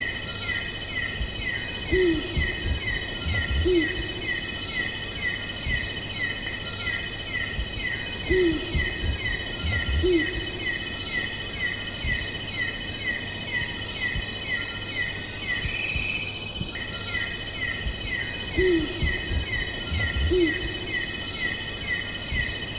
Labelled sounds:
Barred Eagle-Owl (Bubo sumatranus)
- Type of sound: song
- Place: Pasoh Forest Reserve, Negeri Sembilan, Malaysia
- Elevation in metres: 90
- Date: 1986-02-04 03:30